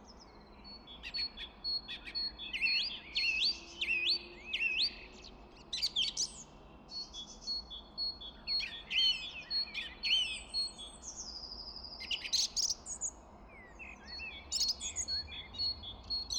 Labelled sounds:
Song Thrush (Turdus philomelos)
- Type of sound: song